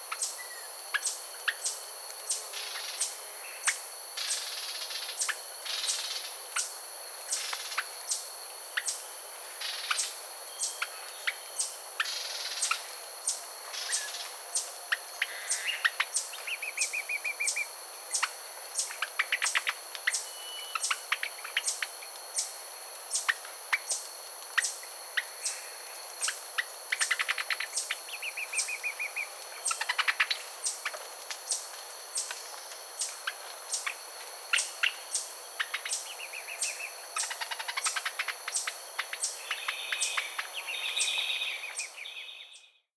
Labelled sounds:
Western Fire-eye (Pyriglena maura)
- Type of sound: call
- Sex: male
- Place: Wild Sumaco, Napo, Ecuador
- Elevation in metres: 1700
- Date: 2017-10-19 08:00
- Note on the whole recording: at a small antswarm